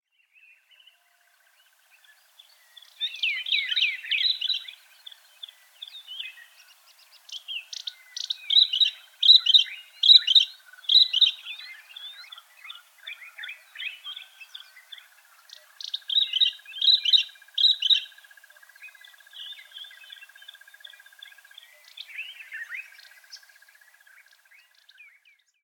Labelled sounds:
Long-billed Crombec (Sylvietta rufescens)
- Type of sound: call, fowl
- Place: City of Matlosana (near Klerksdorp), Southern DC, North West, South Africa
- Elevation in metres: 1400
- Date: 2021-11-13 05:00